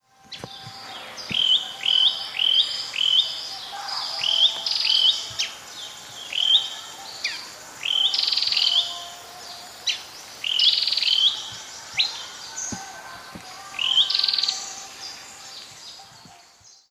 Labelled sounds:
Cambodian Tailorbird (Orthotomus chaktomuk)
- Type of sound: song
- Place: Phnom Penh, Lvea Em, Kandal Province, Cambodia
- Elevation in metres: 10
- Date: 2018-10-19 13:00